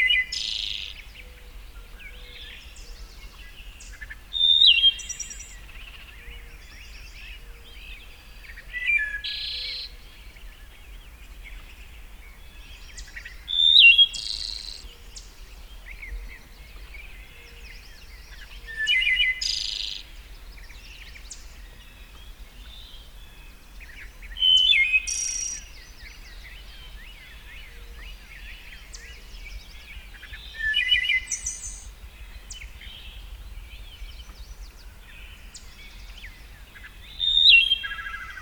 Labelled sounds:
Wood Thrush (Hylocichla mustelina)
- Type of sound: song